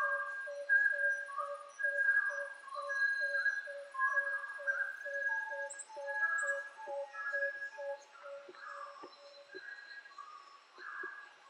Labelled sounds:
Tawny-bellied Screech Owl (Megascops watsonii)
- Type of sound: song